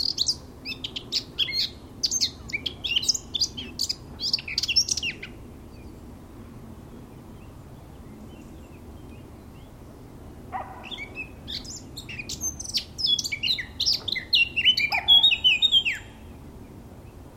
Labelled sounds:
Eurasian Blackcap (Sylvia atricapilla)
- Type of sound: song